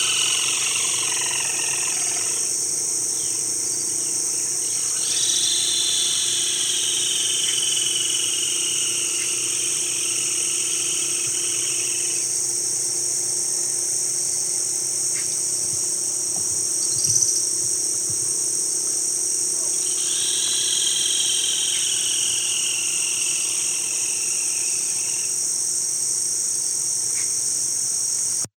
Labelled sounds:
Rufous-sided Crake (Laterallus melanophaius)